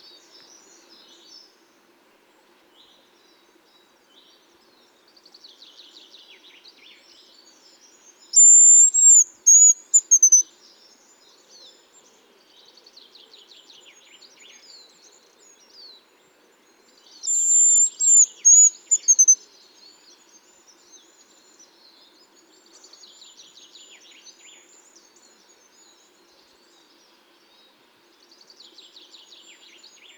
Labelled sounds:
Hazel Grouse (Tetrastes bonasia)
- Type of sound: song